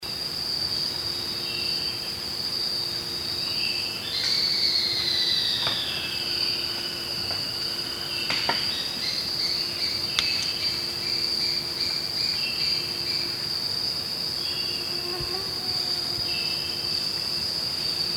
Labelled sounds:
Santa Marta Tapaculo (Scytalopus sanctaemartae)
- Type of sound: song
- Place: Magdalena: San Lorenzo ridge, Sierra Nevada de Santa Marta, Colombia
- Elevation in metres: 1800
- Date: 2007-02-07 17:25
- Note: Humid forest. Krabbe (2008) cut 8. Tape reference: B 604-608